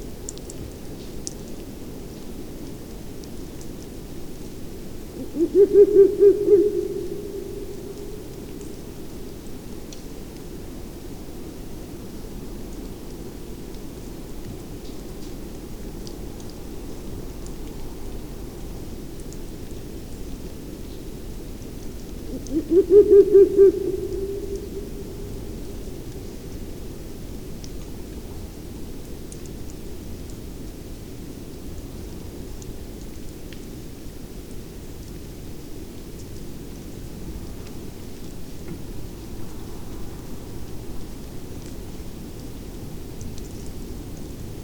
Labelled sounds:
Ural Owl (Strix uralensis)
- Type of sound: alarm call